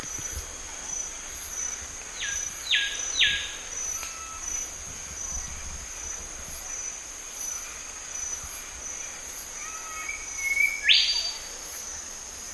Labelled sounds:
Drab Whistler (Pachycephala griseonota)
- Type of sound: song
- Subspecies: cinerascens
- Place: Weda, Central Halmahera, North Maluku, Indonesia
- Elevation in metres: 200
- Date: 2013-09-16 11:00